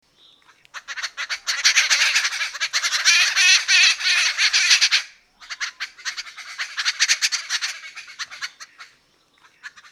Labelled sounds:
White-rumped Babbler (Turdoides leucopygia)
- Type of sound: call
- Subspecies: lacuum
- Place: Debre Libanos Monastery, Ethiopia
- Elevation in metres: 3000
- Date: 2014-12-19 14:00
- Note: calls from the same group as in XC276693